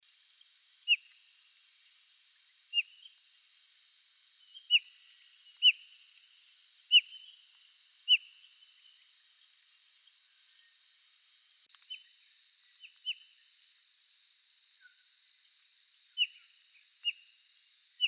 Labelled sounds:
Guatemalan Tyrannulet (Zimmerius vilissimus)
- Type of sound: call
- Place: Canada Honda, near El Triunfo, Chiapas, Mexico
- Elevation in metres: 1600
- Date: 2015-03-26 13:04
- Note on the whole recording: many intervals shortened in messy recording that has been heavily filtered, not reliable for intervals; 1st recording of these birds, the other being XC335090